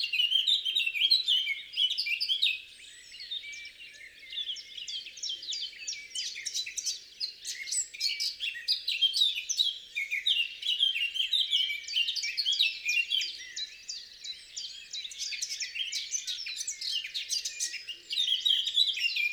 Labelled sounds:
Eurasian Blackcap (Sylvia atricapilla)
- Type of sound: song